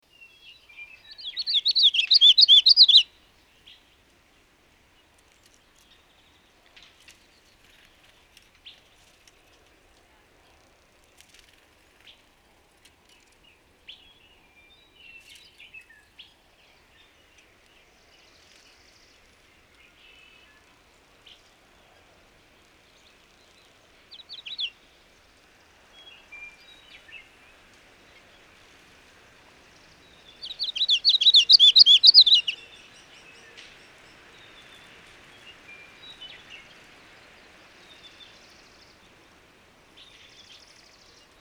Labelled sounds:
Painted Whitestart (Myioborus pictus)
- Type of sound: song
- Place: Crow Valley Campground, Weld Co., Colorado, United States
- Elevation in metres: 1500
- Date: 2014-05-03 11:15
- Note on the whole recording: natural vocalization; songs (not quite fully crystalized yet) from a single individual that was very actively foraging in sparse large cottonwoods at the edge of a campground in shortgrass prairie. This species is a vagrant to this location